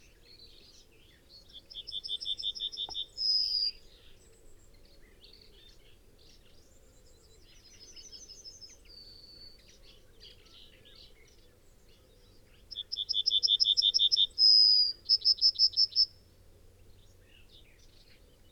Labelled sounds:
Yellowhammer (Emberiza citrinella)
- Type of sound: song
- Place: Ryedale District (near Helperthorpe), North Yorkshire, England, United Kingdom
- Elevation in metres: 80
- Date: 2015-07-11 06:26